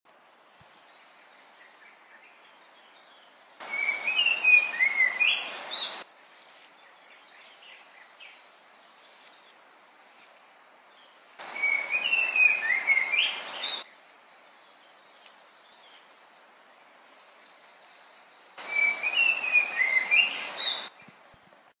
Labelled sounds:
Abyssinian Ground Thrush (Geokichla piaggiae)
- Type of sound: song
- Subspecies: tanganjicae
- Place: Nyungwe Forest, Rwanda
- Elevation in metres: 2000
- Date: 2018-07-13 08:00